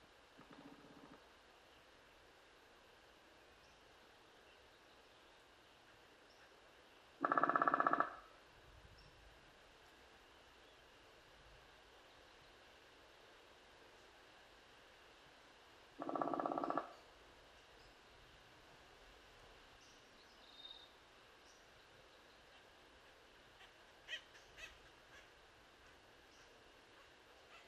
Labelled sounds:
Acorn Woodpecker (Melanerpes formicivorus)